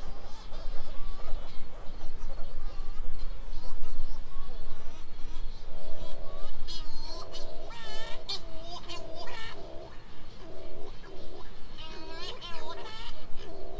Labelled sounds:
Cory's Shearwater (Calonectris borealis)